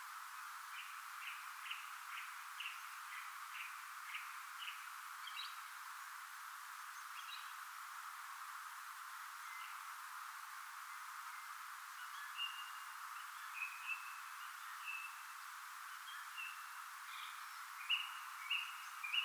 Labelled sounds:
Song Thrush (Turdus philomelos)
- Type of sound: song